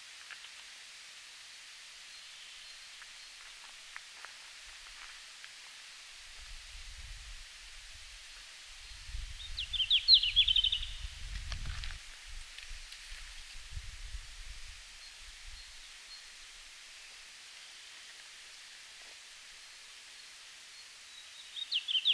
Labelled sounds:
Red-flanked Bluetail (Tarsiger cyanurus)
- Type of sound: song